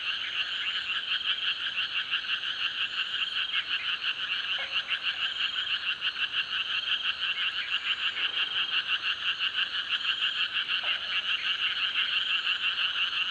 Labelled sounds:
Broad-palmed Frog (Litoria latopalmata)
- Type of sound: advertisement call